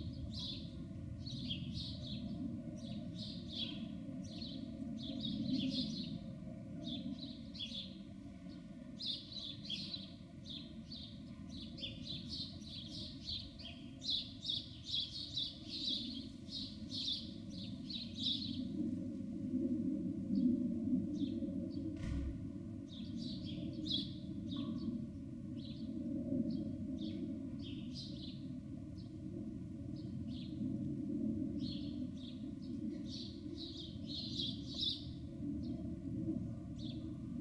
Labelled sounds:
House Sparrow (Passer domesticus)